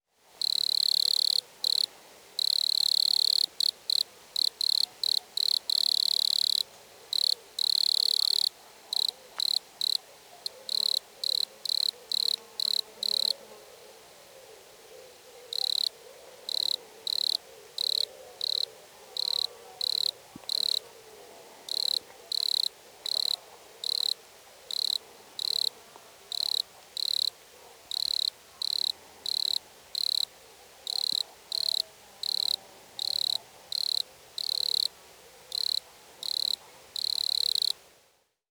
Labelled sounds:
Wood Cricket (Nemobius sylvestris)
- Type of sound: calling song
- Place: Cordes-sur-Ciel, Tarn, Occitanie, France
- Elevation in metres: 200
- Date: 2022-08-20 20:00